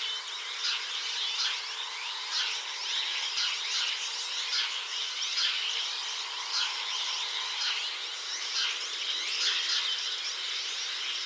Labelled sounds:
Twite (Linaria flavirostris)